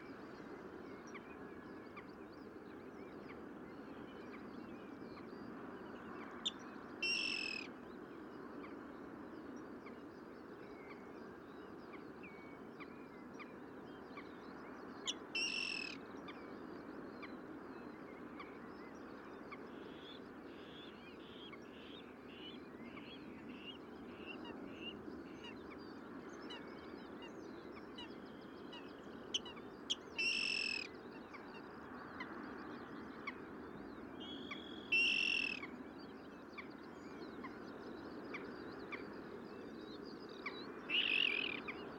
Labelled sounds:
Water Rail (Rallus aquaticus)
- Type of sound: call